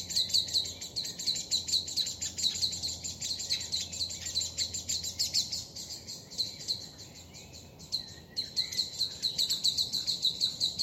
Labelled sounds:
Common Blackbird (Turdus merula)
- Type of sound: alarm call